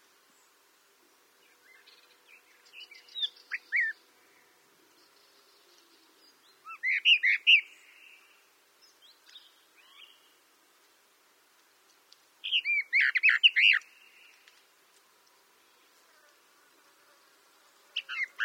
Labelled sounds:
Western Orphean Warbler (Curruca hortensis)
- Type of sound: song